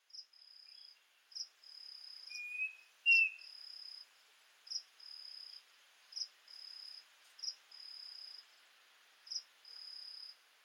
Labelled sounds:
Klaas's Cuckoo (Chrysococcyx klaas)
- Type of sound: song
- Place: Diembéring (dunes), Oussouye, Casamance, Senegal
- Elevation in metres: 10
- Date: 2016-10-13 18:30
- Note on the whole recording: Single bird singing at night fall